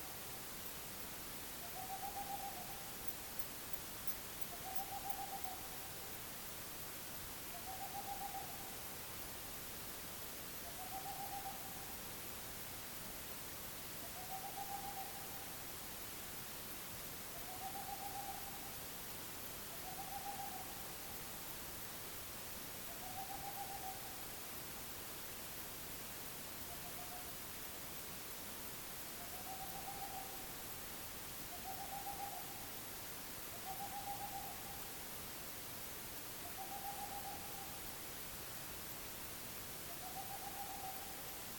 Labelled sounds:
Boreal Owl (Aegolius funereus)